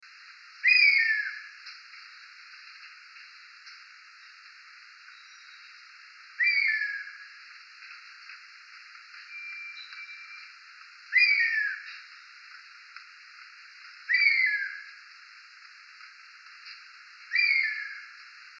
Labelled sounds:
Barred Hawk (Morphnarchus princeps)
- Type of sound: call
- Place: Cerro Chucanti, Darien Province, Panama
- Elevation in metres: 1200
- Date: 2005-06-16